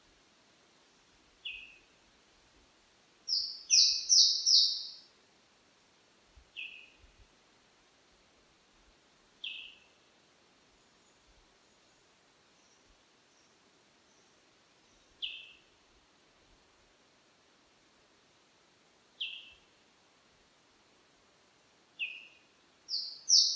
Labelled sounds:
Rufous Scrubbird (Atrichornis rufescens)
- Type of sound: alarm call